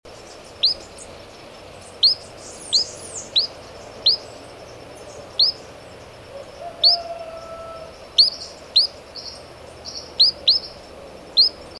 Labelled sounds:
Brown Jacamar (Brachygalba lugubris)
- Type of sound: call
- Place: Pava Negra Nature Reserve - Florencia, Caquetá., Colombia
- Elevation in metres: 1400
- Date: 2021-12-30 11:30